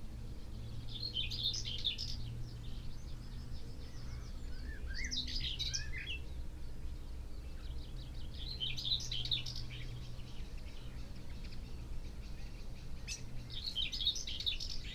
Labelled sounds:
Common Whitethroat (Curruca communis)
- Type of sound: song